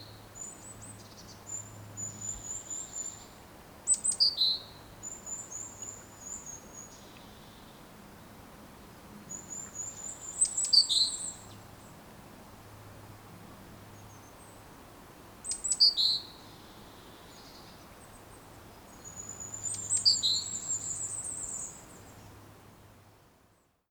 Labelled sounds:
Great Tit (Parus major)
- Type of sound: call